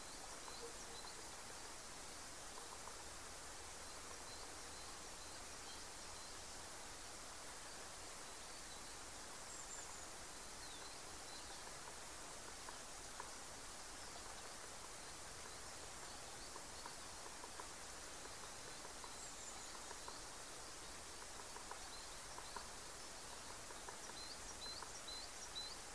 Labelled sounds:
Coal Tit (Periparus ater)